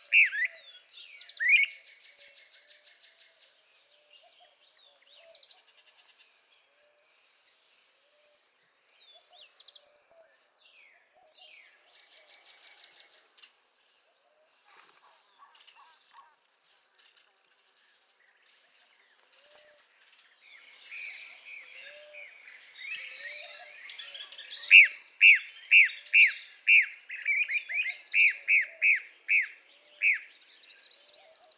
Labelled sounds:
Brown-crested Flycatcher (Myiarchus tyrannulus)
- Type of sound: call